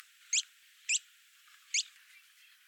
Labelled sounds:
Sharp-billed Canastero (Asthenes pyrrholeuca)
- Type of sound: call
- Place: Miramar, San Justo Department, Córdoba Province, Argentina
- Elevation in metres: 70
- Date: 2023-08-02 17:00